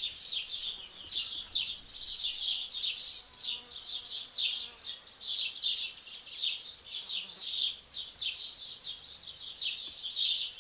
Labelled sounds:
House Sparrow (Passer domesticus)